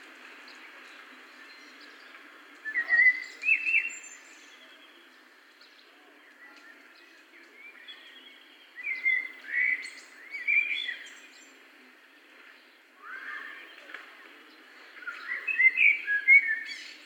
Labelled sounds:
Common Blackbird (Turdus merula)
- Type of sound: song